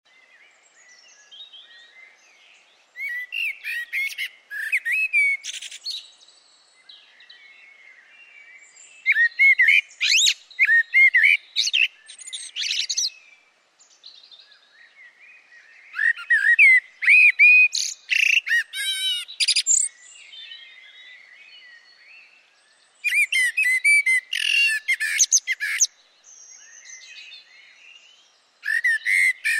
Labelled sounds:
Common Blackbird (Turdus merula)
- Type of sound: song
- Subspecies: merula
- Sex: male
- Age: adult
- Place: Great Britain (near Pendleton), Lancashire, England, United Kingdom
- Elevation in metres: 120
- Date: 2020-04-11 05:30
- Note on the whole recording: Singing from a house rooftop just before sunrise